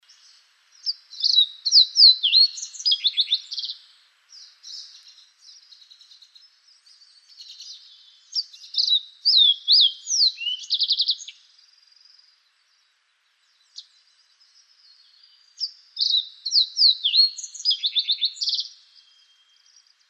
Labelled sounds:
Sooty Fox Sparrow (Passerella unalaschcensis)
- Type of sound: song
- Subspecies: chilcatensis
- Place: Fish Creek, near Hyder, Alaska, United States
- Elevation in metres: 40
- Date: 2014-06-24 08:27
- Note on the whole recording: Individual No 3 recorded in this area; counter-singing to No 1 (the bird recorded here on 23 June)